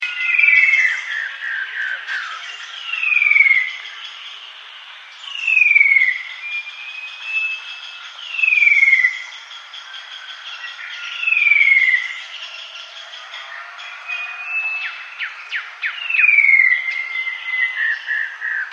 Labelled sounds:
Bocage's Bushshrike (Chlorophoneus bocagei)
- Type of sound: song
- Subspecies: jacksoni
- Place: Mabira Forest Visitor's Centre, Uganda
- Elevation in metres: 1200
- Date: 2012-08-14 11:17